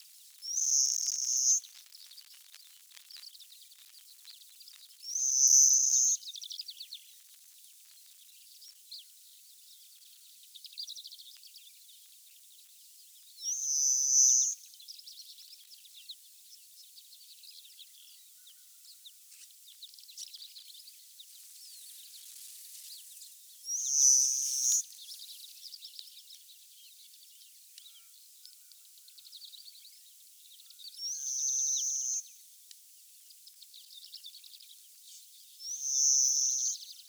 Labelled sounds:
Pale Rockfinch (Carpospiza brachydactyla)
- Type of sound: song